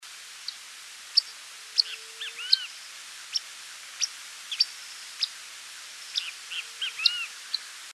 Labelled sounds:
Greater Thornbird (Phacellodomus ruber)
- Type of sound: call
- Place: Rio Araguaia, Parque Estadual do Cantão, Pium, Tocantins, Brazil
- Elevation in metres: 175
- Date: 1999-09-25 10:41